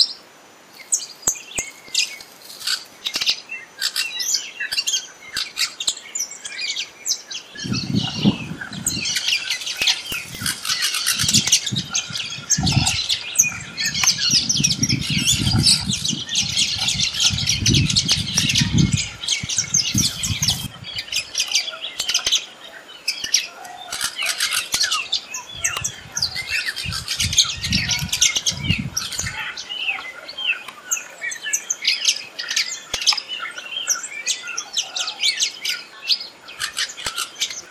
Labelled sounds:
Saffron Finch (Sicalis flaveola)
- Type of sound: song